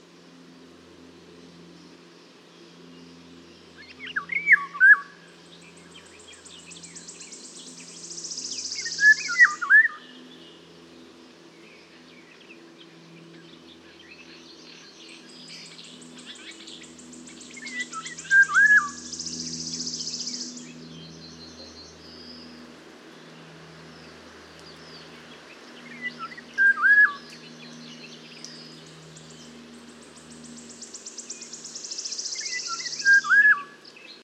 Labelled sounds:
Eurasian Golden Oriole (Oriolus oriolus)
- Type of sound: song